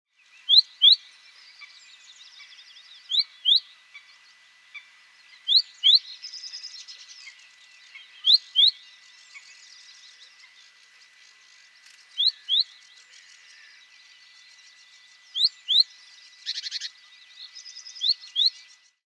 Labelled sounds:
Great Tit (Parus major)
- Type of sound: call
- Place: Groot Rietveld, Kallo, Oost-Vlaanderen, Belgium
- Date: 2011-04-17